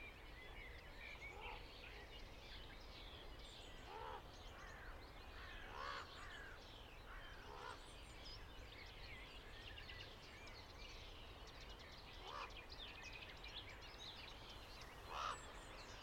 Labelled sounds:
Northern Raven (Corvus corax)
- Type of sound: call